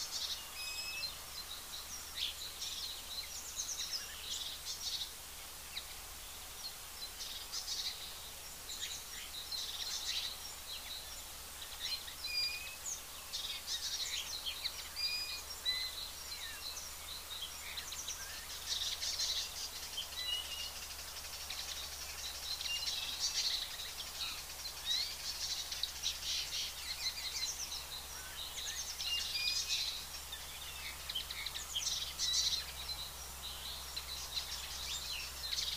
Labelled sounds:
Common Linnet (Linaria cannabina)